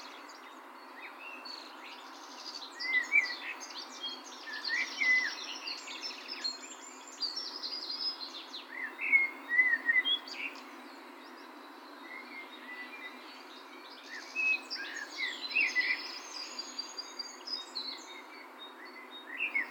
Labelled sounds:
Common Blackbird (Turdus merula)